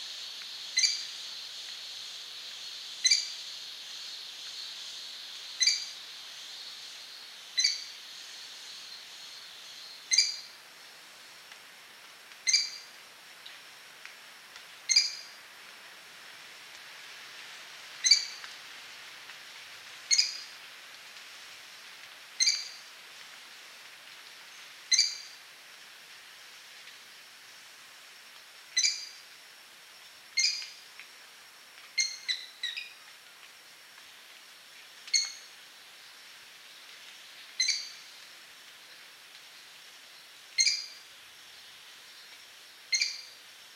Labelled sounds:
White-bellied Tody-Tyrant (Hemitriccus griseipectus)